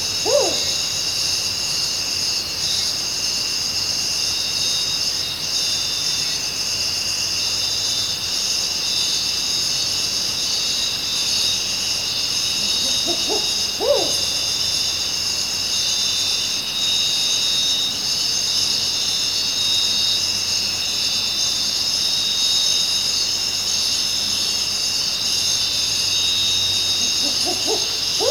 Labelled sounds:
Black-and-white Owl (Strix nigrolineata)